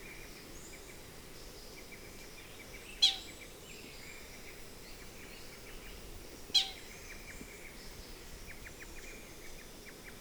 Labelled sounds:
Kinglet Manakin (Machaeropterus regulus)